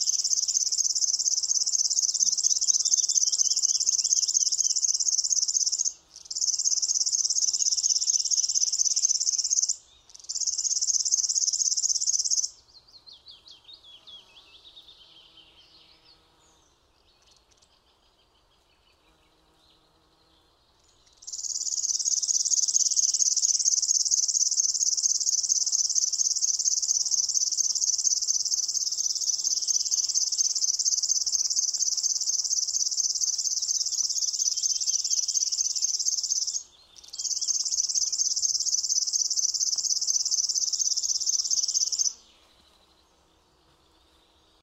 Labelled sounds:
River Warbler (Locustella fluviatilis)
- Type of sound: song